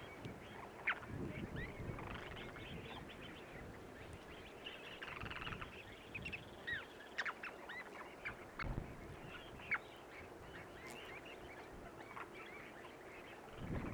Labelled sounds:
Dunlin (Calidris alpina)